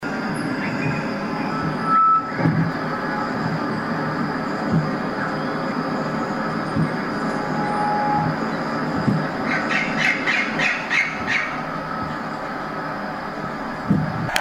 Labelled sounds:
Scaly-naped Amazon (Amazona mercenarius)
- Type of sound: song
- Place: Municipio El Calvario (Meta), Colombia
- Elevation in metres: 2100
- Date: 2012-03-03 08:36